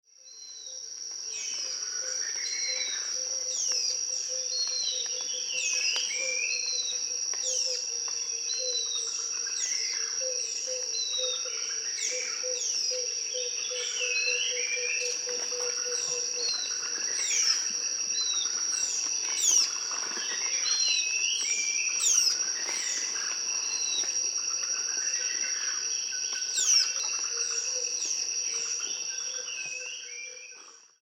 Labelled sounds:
Red-fronted Antpecker (Parmoptila rubrifrons)
- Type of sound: call
- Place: Abrafo forest, Ghana
- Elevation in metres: 190
- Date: 2017-11-10 06:34